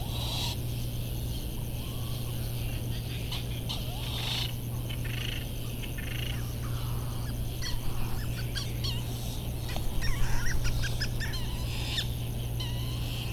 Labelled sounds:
Bonin Petrel (Pterodroma hypoleuca)